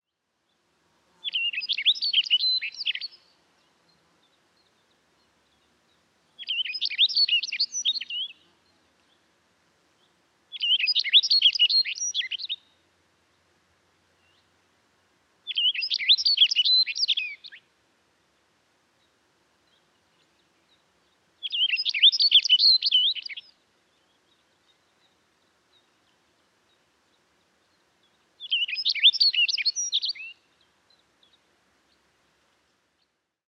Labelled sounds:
Rustic Bunting (Emberiza rustica)
- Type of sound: song
- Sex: male
- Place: Isklinten, Sävar, Västerbotten, Sweden
- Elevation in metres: 280
- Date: 2023-07-10 05:00